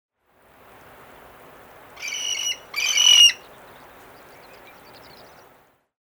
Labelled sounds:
Willet (Tringa semipalmata)
- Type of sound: flight call
- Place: Tijuana Slough NWR, trail from south end of 5th street, Imperial Beach, California, United States
- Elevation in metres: 0
- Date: 2021-03-17 09:19
- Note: one flew by